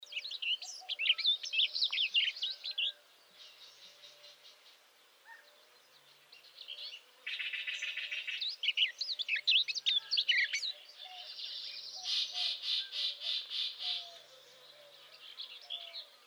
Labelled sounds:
Warbling Vireo (Vireo gilvus)
- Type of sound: call, song
- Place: San Bernardino National Wildlife Refuge, Cochise County, Arizona, United States
- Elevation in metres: 1100
- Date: 2015-05-17 07:10